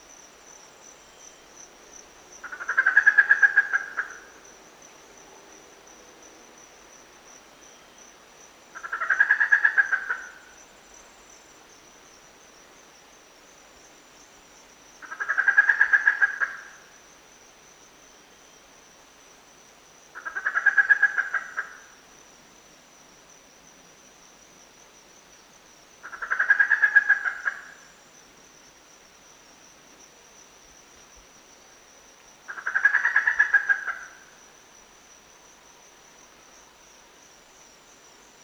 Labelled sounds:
Germain's Peacock-Pheasant (Polyplectron germaini)
- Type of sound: song